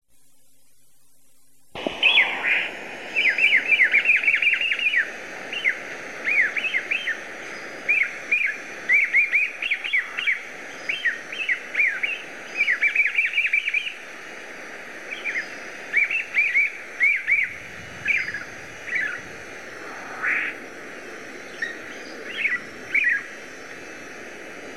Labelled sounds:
Scarlet-rumped Cacique (Cacicus microrhynchus)
- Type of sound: call
- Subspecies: microrhynchus
- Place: Pipeline Road, Panama
- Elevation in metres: 1100
- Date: 2010-03-01